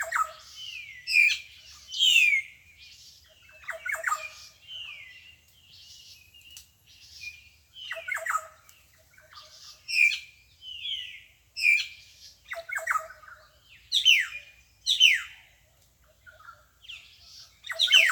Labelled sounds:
Green Oriole (Oriolus flavocinctus)
- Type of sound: song